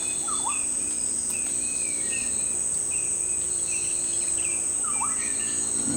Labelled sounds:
Black-winged Oriole (Oriolus nigripennis)
- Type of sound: song
- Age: adult
- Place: Offinso Forest, Ghana
- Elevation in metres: 300
- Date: 2021-10-31 10:30